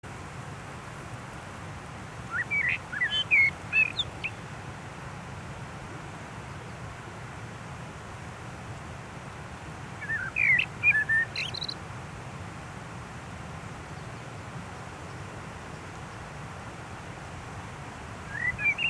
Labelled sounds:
Common Blackbird (Turdus merula)
- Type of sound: song
- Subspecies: intermedius
- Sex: male
- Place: Zhabagly, Tulkibas, South Kazakhstan, Kazakhstan
- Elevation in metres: 1900
- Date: 2014-05-14 10:00